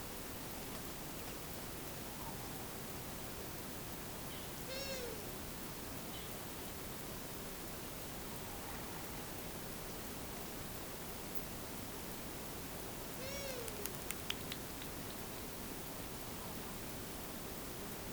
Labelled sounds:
Grey Partridge (Perdix perdix)